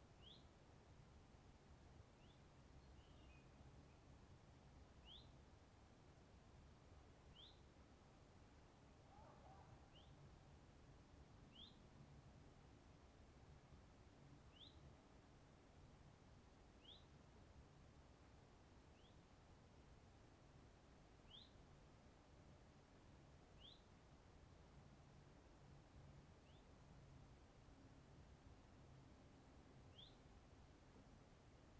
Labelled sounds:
Common Chiffchaff (Phylloscopus collybita)